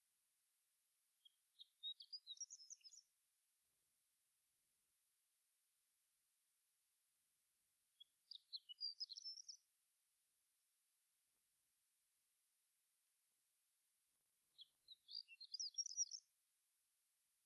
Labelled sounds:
Horned Lark (Eremophila alpestris)
- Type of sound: song
- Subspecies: arcticola
- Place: Yukon, Unorganized, Yukon, Yukon Territory, Canada
- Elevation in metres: 1800
- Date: 2018-06-04 07:45